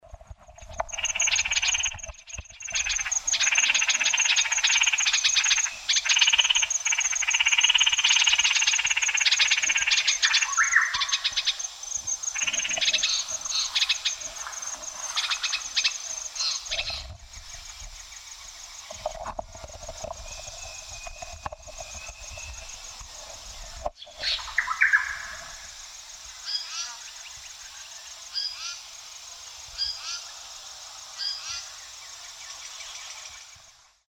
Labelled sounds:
Yellow-streaked Greenbul (Phyllastrephus flavostriatus)
- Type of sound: call
- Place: Udzungwa Mountains National Park, Iringa, Tanzania
- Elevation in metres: 850
- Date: 2011-10-27 09:34
- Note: Habitat: primary highland forest